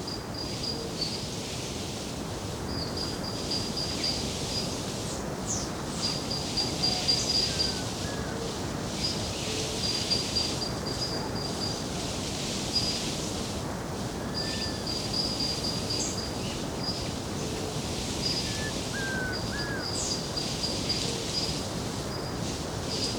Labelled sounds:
Scaled Antpitta (Grallaria guatimalensis)
- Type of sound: song